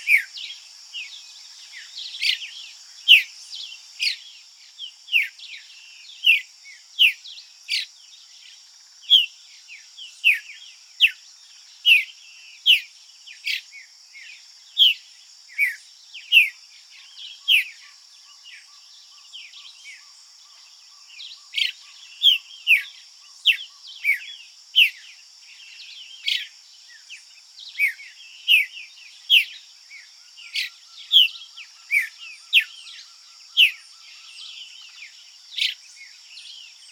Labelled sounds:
Streaked Saltator (Saltator striatipectus)
- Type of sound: song